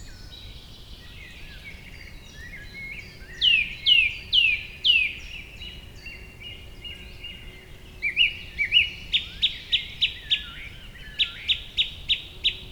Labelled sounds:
Song Thrush (Turdus philomelos)
- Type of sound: song